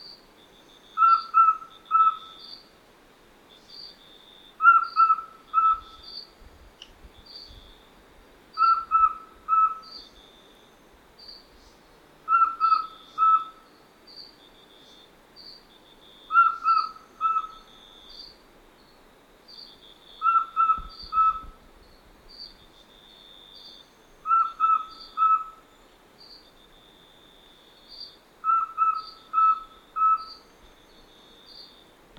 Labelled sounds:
Subtropical Pygmy Owl (Glaucidium parkeri)
- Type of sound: song
- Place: Florida, Departamento de Santa Cruz, Bolivia
- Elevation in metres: 2100
- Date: 2021-03-11 05:51